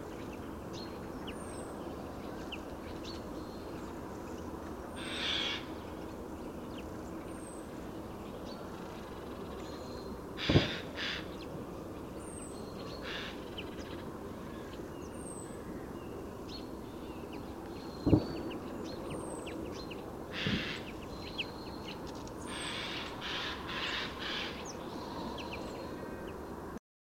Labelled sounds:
Eurasian Jay (Garrulus glandarius)
- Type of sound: call